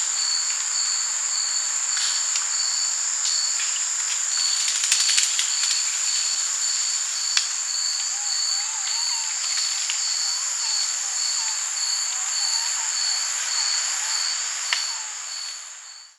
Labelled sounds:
Thick-billed Green Pigeon (Treron curvirostra)
- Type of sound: song